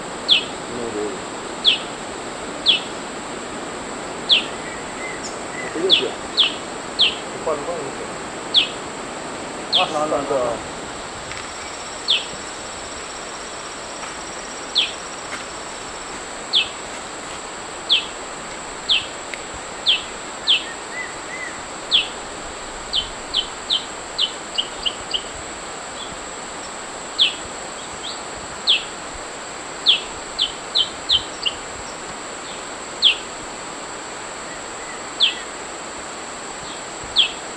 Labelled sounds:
Black-headed Bulbul (Brachypodius melanocephalos)
- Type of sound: call
- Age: adult
- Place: Kota Belud District (near Kota Belud), Bahagian Pantai Barat, Sabah, Malaysia
- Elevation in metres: 950
- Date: 2021-11-07 09:00